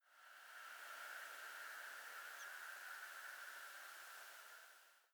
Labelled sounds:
Tree Pipit (Anthus trivialis)
- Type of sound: flight call, nocturnal flight call
- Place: Tychy Hetmańska (near Tychy), Tychy, śląskie, Poland
- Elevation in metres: 260
- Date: 2020-09-25 04:19
- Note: Nocturnal recording in the city, high pass filter 2000Hz, 12 dB, ZOOM H1n